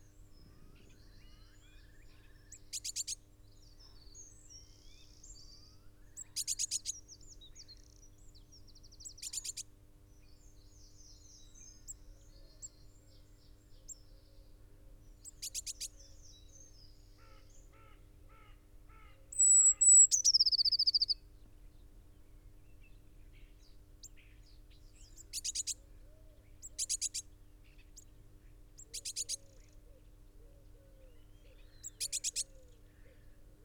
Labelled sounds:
Eurasian Blue Tit (Cyanistes caeruleus)
- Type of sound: call